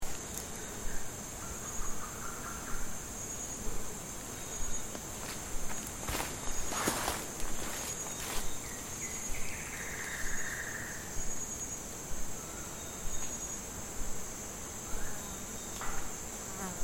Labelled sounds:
Western Nicator (Nicator chloris)
- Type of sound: flight call, song
- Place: Lobeke National park, in the trail to Gran savanna, Cameroon
- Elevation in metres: 440
- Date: 2019-03-14 09:30